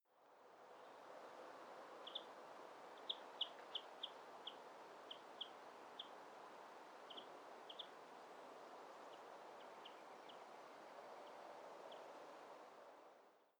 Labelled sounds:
European Greenfinch (Chloris chloris)
- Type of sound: flight call
- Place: Arnhem, Arnhem, Gelderland, Netherlands
- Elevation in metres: 10
- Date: 2017-09-04 07:41